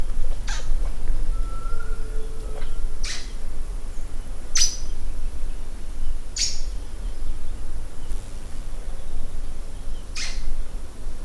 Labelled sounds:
Black-headed Saltator (Saltator atriceps)
- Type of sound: call, contact call
- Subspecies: suffuscus
- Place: Amatlan, Veracruz, Mexico
- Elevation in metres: 700
- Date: 2007-06-03 18:00